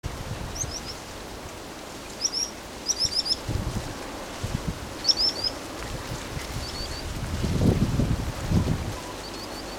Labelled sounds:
Common Sandpiper (Actitis hypoleucos)
- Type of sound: call
- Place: Khasanskiy rayon, Primorskiy kray, Russian Federation
- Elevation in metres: 130
- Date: 2015-05-27 07:00